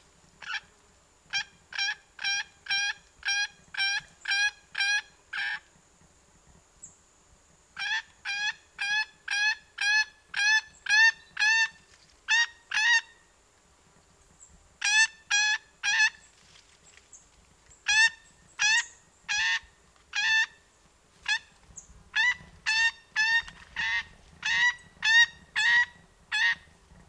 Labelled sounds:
Plate-billed Mountain Toucan (Andigena laminirostris)
- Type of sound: call